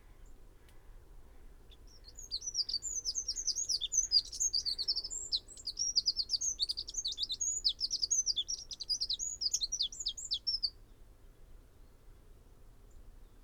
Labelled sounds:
Eurasian Wren (Troglodytes troglodytes)